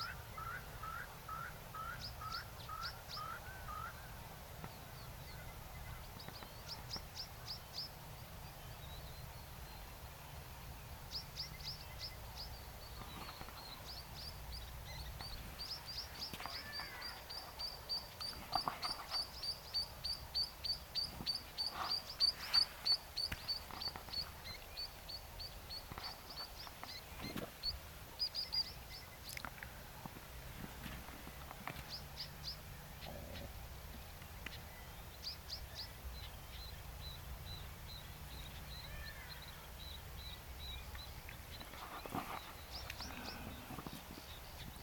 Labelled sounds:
Levaillant's Cisticola (Cisticola tinniens)
- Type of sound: call